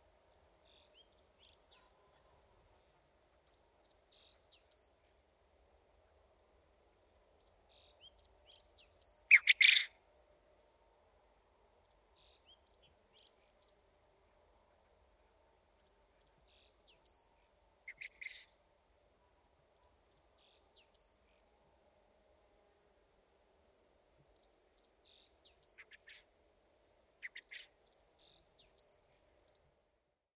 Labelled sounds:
Japanese Quail (Coturnix japonica)
- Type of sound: song